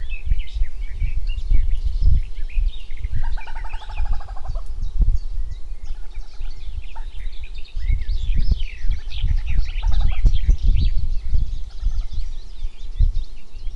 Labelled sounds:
Common Cuckoo (Cuculus canorus)
- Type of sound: call, song
- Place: Bishops Wood, near Chipnall, Shropshire/Staffordshire, England, United Kingdom
- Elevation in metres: 140
- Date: 2022-06-07 10:30